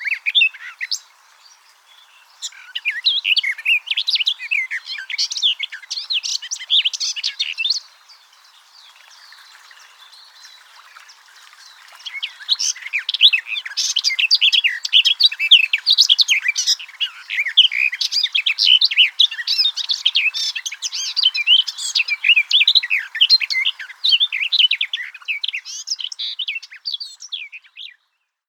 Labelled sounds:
Garden Warbler (Sylvia borin)
- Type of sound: song